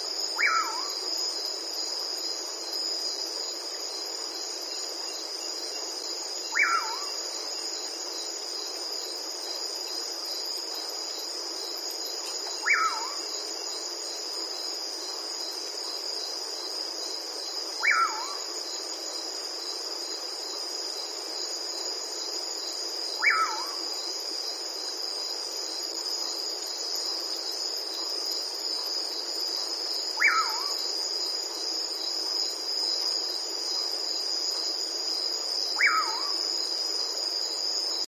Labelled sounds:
Pauraque (Nyctidromus albicollis)
- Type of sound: song